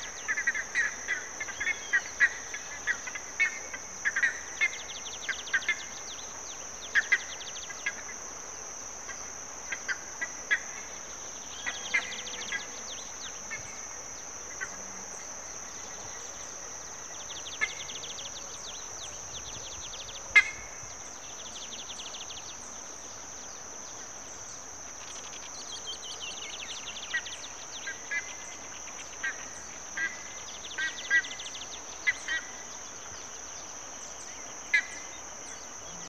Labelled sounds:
Buff-necked Ibis (Theristicus caudatus)
- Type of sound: flight call